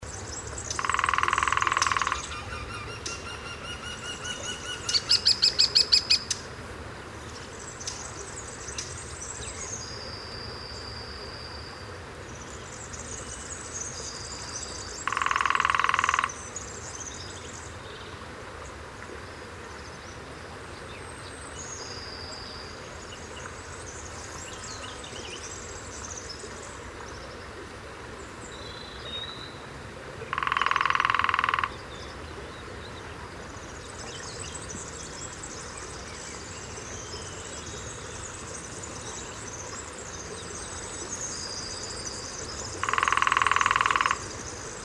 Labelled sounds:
Lesser Spotted Woodpecker (Dryobates minor)
- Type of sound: call, drumming
- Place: Abrera, El Baix Llobregat, Catalunya, Spain
- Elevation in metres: 100
- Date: 2023-03-25 09:00